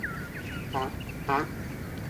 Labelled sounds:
Australian White Ibis (Threskiornis molucca)
- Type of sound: call
- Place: Meningie West, Coorong District Council, South Australia, Australia
- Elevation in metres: 10
- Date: 2022-03-03 06:30